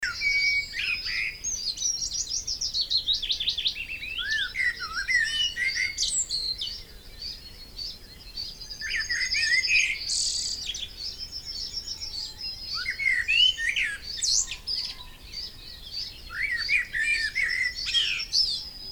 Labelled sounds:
Willow Warbler (Phylloscopus trochilus)
- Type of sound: call, song
- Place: Ryedale District (near West Lutton), North Yorkshire, England, United Kingdom
- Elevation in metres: 100
- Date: 2011-05-17 05:35